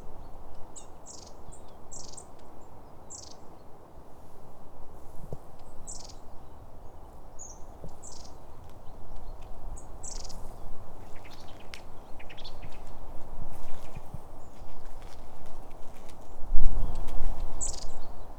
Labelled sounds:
Long-tailed Tit (Aegithalos caudatus)